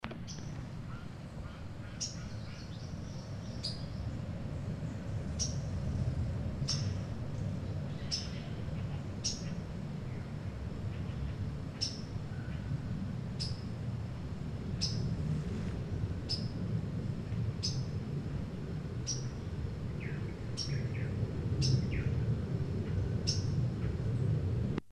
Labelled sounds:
Rufous-breasted Leaftosser (Sclerurus scansor)
- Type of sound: call
- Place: Reserva Ecológica de Guapiaçu, RJ, Brazil
- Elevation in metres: 300
- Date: 2006-08-23 08:00
- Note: altitude is approx